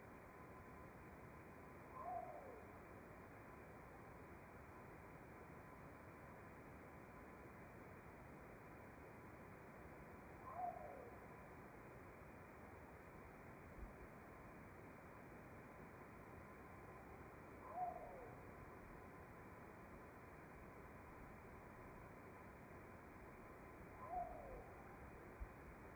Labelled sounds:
Long-tailed Potoo (Nyctibius aethereus)
- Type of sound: song
- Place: Parque Nacional Iguazú., Argentina
- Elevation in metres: 240
- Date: 2023-11-19 21:40
- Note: Recorded the bird's spontaneous vocalizations in its habitual location, obscured by vegetation and unseen. Likely perched on a nearby snag. Conditions: clear night with a high, crescent moon at the time of recording